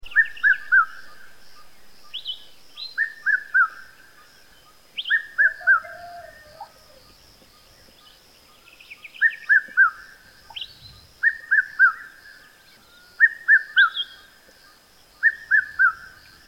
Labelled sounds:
Red-chested Cuckoo (Cuculus solitarius)
- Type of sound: song
- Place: Marutswa Forest, Bulwer, KwaZulu-Natal, South Africa
- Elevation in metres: 1500
- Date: 2018-12-26 07:04